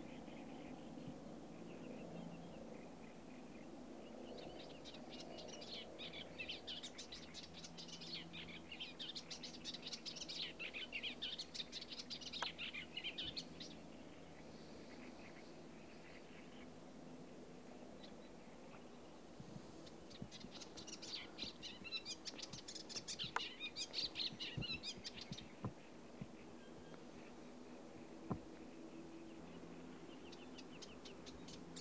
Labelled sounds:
Eastern Olivaceous Warbler (Iduna pallida)
- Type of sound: song